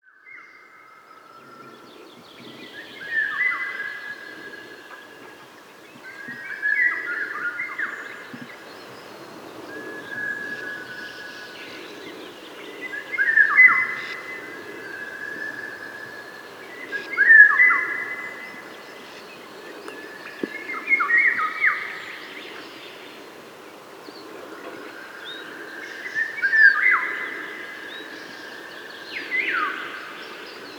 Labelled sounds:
Eurasian Golden Oriole (Oriolus oriolus)
- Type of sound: song
- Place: Åskiljeby, Storuman Municipality, Västerbottens län, Sweden
- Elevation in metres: 260
- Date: 2021-06-19 10:43